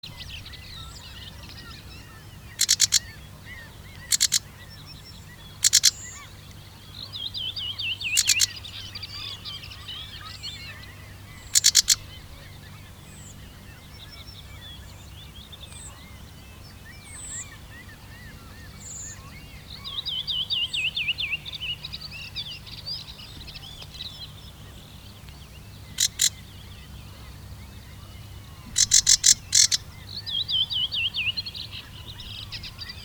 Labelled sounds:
Sedge Warbler (Acrocephalus schoenobaenus)
- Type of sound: call, song
- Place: Zapolyarnyy rayon, Nenetskiy, Russian Federation
- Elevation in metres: 0
- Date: 2017-06-22 22:30